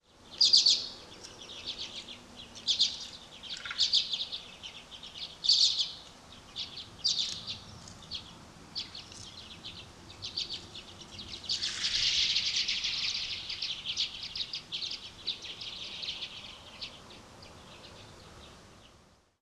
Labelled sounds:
Common Redpoll (Acanthis flammea)
- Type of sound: call
- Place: Åsmyran, Umeå, Västerbottens län, Sweden
- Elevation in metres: 50
- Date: 2022-01-10 08:00